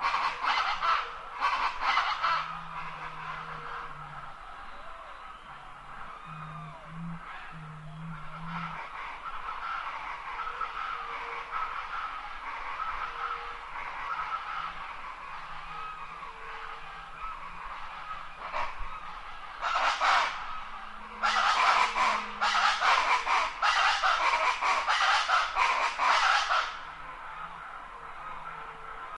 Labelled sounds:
Chaco Chachalaca (Ortalis canicollis)
- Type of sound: song